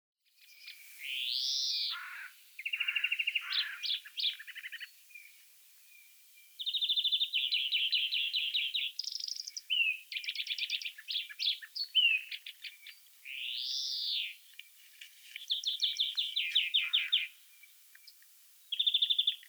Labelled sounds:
European Greenfinch (Chloris chloris)
- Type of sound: song
- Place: Stange, Hedmark, Norway
- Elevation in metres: 150
- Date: 2017-03-25 09:10